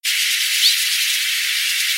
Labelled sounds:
Hooded Oriole (Icterus cucullatus)
- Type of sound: call
- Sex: male
- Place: Ash Creek Trailhead, Pinaleño Mountains, Coronado National Forest, Graham County, Arizona, United States
- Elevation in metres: 1400
- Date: 2014-04-24 18:30
- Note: Bird calls once in recording. Amplification, low and high pass filters used in Audacity